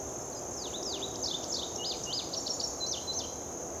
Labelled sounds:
Indigo Bunting (Passerina cyanea)
- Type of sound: song
- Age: adult
- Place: Marshall Township (near Wexford), Allegheny County, Pennsylvania, United States
- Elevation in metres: 380
- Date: 2011-08-05 08:30
- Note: Not modified. Edge of State Game Land No 203 in Wexford, but no exact location